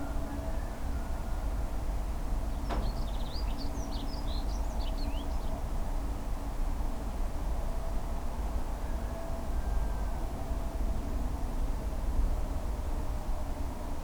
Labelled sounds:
Dunnock (Prunella modularis)
- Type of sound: song
- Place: Lasseubetat, Pyrénées-Atlantiques, Nouvelle-Aquitaine, France
- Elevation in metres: 300
- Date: 2021-02-26 07:00